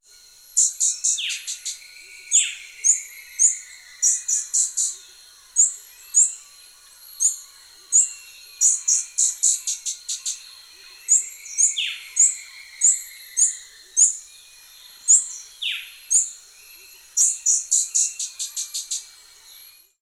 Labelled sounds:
White-shouldered Tanager (Loriotus luctuosus)
- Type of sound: call
- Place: Lower Rio Caura area, Bolivar 50 -, Venezuela
- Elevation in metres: 100
- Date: 1997-03-26 06:00